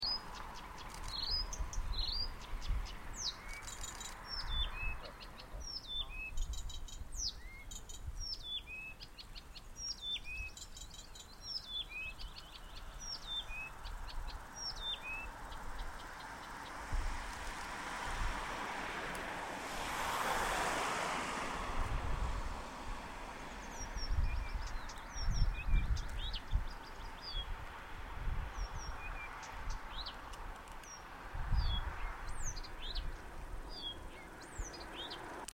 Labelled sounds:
Blyth's Reed Warbler (Acrocephalus dumetorum)
- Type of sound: song
- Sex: male
- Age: adult
- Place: Halvorstorps industriområde (near Trollhättan), Trollhättan Municipality, Västra Götalands län, Sweden
- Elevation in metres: 40
- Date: 2020-06-15 09:30